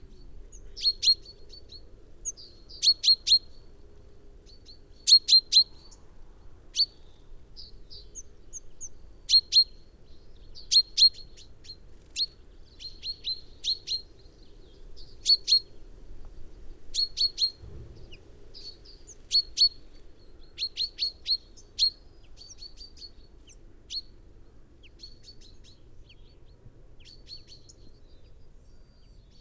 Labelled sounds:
Common Chaffinch (Fringilla coelebs)
- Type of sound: call
- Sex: male
- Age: adult
- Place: Ryedale District (near Helperthorpe), North Yorkshire, England, United Kingdom
- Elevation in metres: 80
- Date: 2023-02-11 06:47